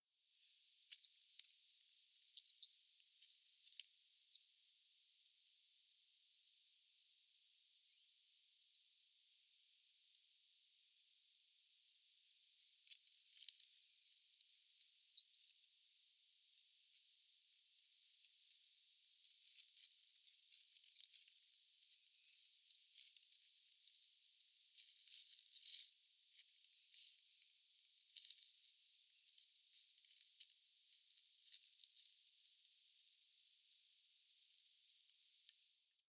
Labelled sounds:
Yellow-bridled Finch (Melanodera xanthogramma)
- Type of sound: alarm call, call
- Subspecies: barrosi
- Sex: female
- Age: juvenile
- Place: La Gran Vega del Marmolejo, Cordillera, Región Metropolitana, Chile
- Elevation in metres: 3600
- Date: 2018-02-17 13:00